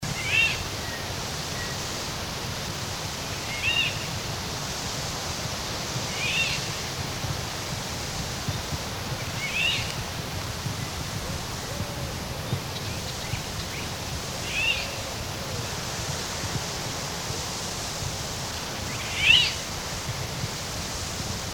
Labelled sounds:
Eurasian Golden Oriole (Oriolus oriolus)
- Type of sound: call
- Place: Krankesjön, Sweden
- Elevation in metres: 21
- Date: 1983-06-21